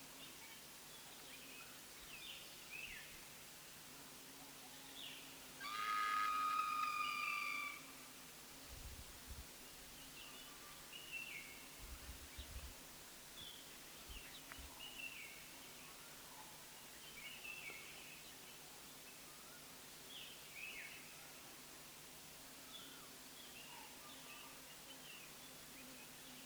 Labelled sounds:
White-shouldered Ibis (Pseudibis davisoni)
- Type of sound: call